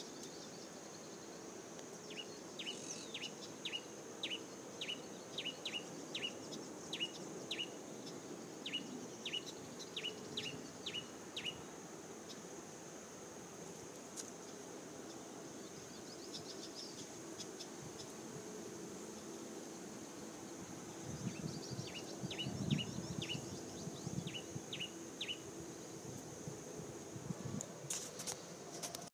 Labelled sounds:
White-lined Tanager (Tachyphonus rufus)
- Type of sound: song